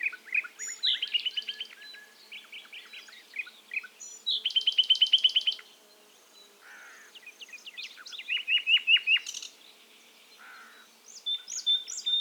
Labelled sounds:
Common Nightingale (Luscinia megarhynchos)
- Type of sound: song